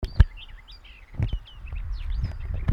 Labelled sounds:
Barred Warbler (Curruca nisoria)
- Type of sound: song
- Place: Gmina Kościan (near Turew), kościański, wielkopolskie, Poland
- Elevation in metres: 60
- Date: 2019-05-19 10:00